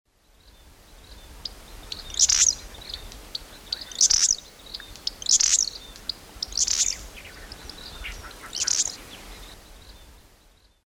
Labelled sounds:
Short-tailed Field Tyrant (Muscigralla brevicauda)
- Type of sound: flight song
- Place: Loja: SW of Zapotillo, Ecuador
- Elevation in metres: 150